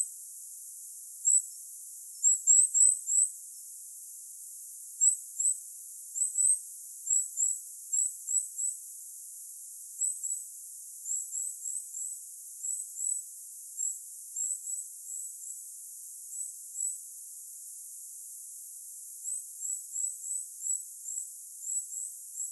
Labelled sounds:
Goldcrest (Regulus regulus)
- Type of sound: call